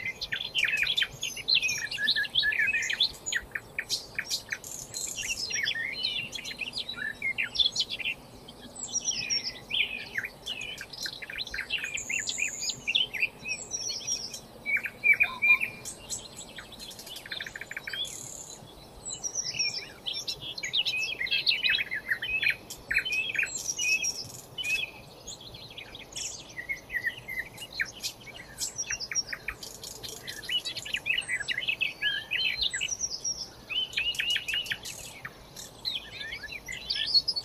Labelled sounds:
Thrush Nightingale (Luscinia luscinia)
- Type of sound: song